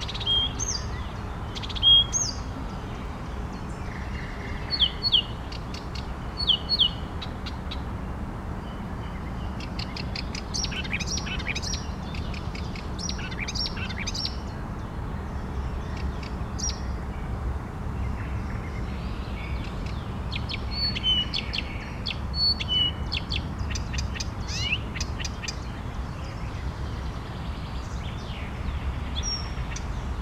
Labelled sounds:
Blyth's Reed Warbler (Acrocephalus dumetorum)
- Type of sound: song